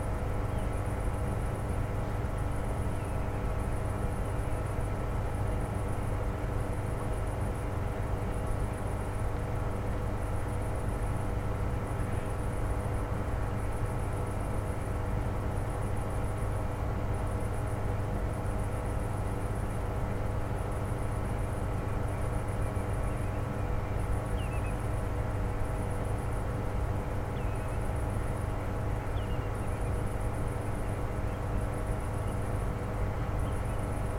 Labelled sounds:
Common Redshank (Tringa totanus)
- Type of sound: nocturnal flight call
- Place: Fléron, Liège, Wallonie, Belgium
- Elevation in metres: 200
- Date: 2022-08-02 01:22
- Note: Migrating birds